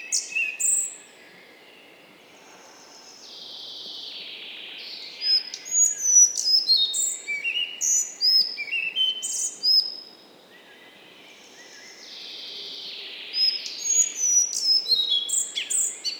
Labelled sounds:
Collared Flycatcher (Ficedula albicollis)
- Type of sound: song